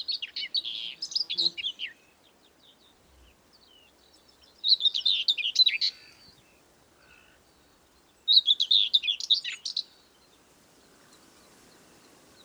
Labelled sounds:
Common Whitethroat (Curruca communis)
- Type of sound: song